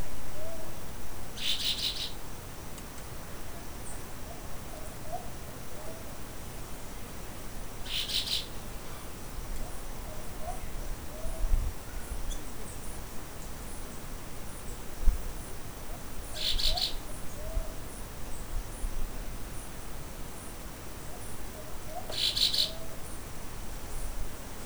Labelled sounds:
Chestnut-bellied Euphonia (Euphonia pectoralis)
- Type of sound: song
- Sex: male
- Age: adult
- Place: Bocaina de Minas, Minas Gerais, Brazil
- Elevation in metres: 1100
- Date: 2023-07-12 07:00